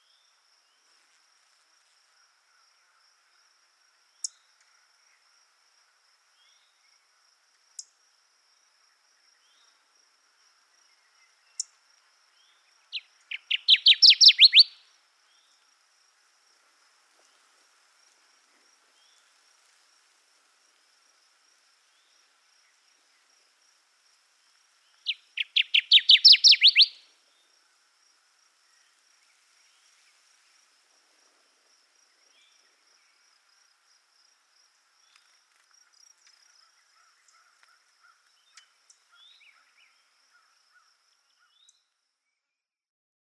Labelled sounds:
Kirtland's Warbler (Setophaga kirtlandii)